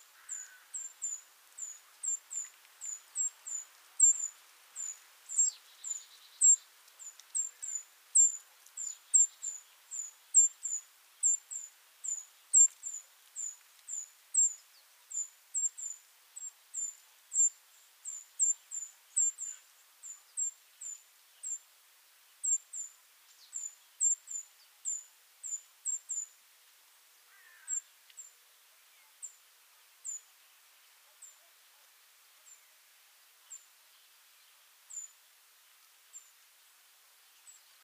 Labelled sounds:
Eurasian Treecreeper (Certhia familiaris)
- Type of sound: call